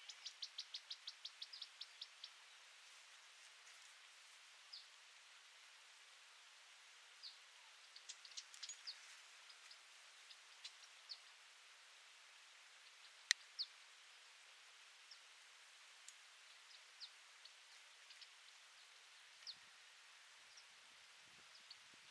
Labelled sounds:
White-throated Tyrannulet (Mecocerculus leucophrys)
- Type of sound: call